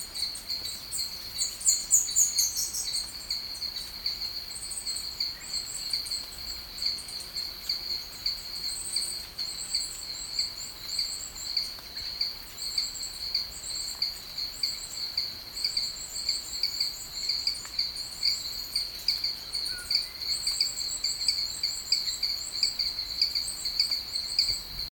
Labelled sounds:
Wedge-tailed Jery (Hartertula flavoviridis)